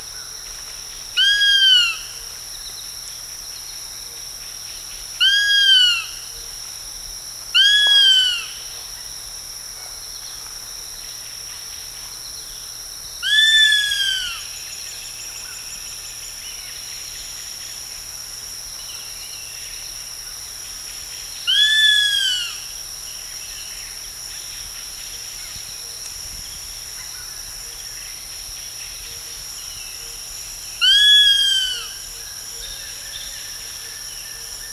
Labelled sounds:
Black Sparrowhawk (Accipiter melanoleucus)
- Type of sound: call
- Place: Arusha National Park, misc area, Arusha Region, Tanzania
- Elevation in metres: 1400
- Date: 2019-04-11 07:00